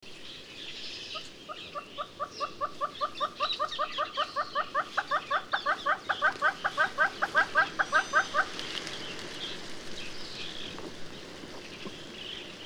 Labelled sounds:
Western Red-billed Hornbill (Tockus kempi)
- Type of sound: song
- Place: Foundiougne, Fatick, Senegal
- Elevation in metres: 0
- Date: 2007-01-28 18:00